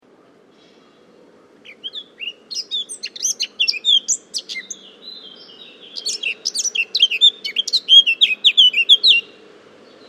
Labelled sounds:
Eurasian Blackcap (Sylvia atricapilla)
- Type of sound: song
- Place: Genoa (near Genova), Città Metropolitana di Genova, Liguria, Italy
- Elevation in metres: 110
- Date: 2017-05-22 15:00